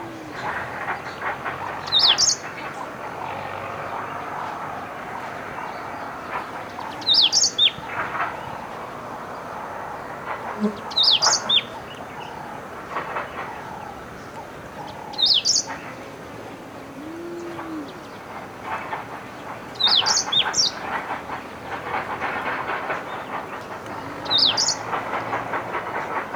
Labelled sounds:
Yellow-fronted Canary (Crithagra mozambica)
- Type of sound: song